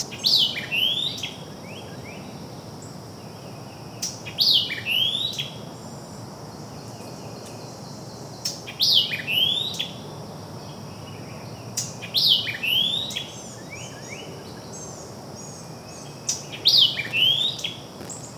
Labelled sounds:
White-eyed Vireo (Vireo griseus)
- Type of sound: song
- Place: BREC Frenchtown Road Conservation Area, East Baton Rouge Parish, Louisiana, United States
- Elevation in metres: 10
- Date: 2017-04-15 09:30